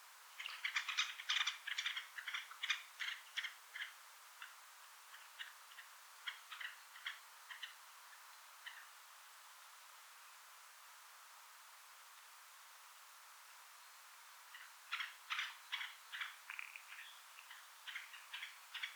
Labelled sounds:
White-backed Woodpecker (Dendrocopos leucotos)
- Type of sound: call, display
- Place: Bieszczadzki NP, Powiat bieszczadzki, Podkarpackie, Poland
- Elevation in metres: 700
- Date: 2020-04-26 10:15